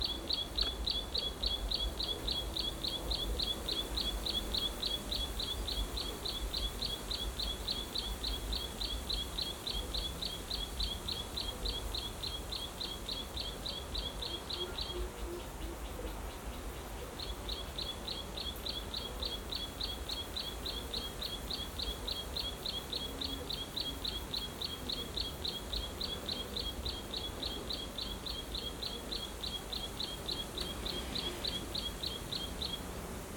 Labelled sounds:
Plain Prinia (Prinia inornata)
- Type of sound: call
- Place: Tambon Tha Phon, Amphoe Mueang Phetchabun, Chang Wat Phetchabun, Thailand
- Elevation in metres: 140
- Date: 2018-08-25 12:00
- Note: Bird calling from top of secondary growth on overgrown building plot. About 2m off the ground. Several other Plain Prinia heard in background at distance